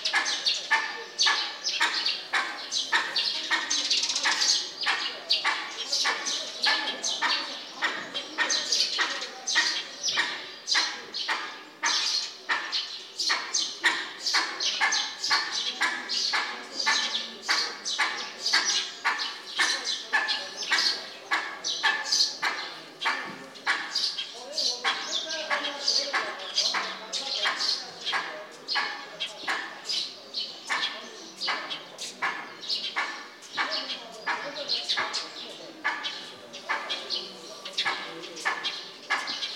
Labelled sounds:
Brown Eared Pheasant (Crossoptilon mantchuricum)
- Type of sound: call